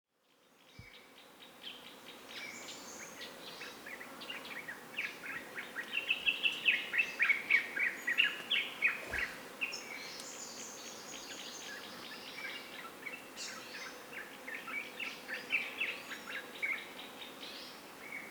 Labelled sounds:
Yellow-whiskered Greenbul (Eurillas latirostris)
- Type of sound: song
- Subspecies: latirostris
- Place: Gwassi Hills, Kenya
- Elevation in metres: 2100
- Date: 2017-03-27 11:30